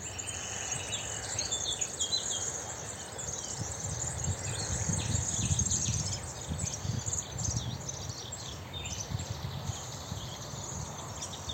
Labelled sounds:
Eurasian Blackcap (Sylvia atricapilla)
- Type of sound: song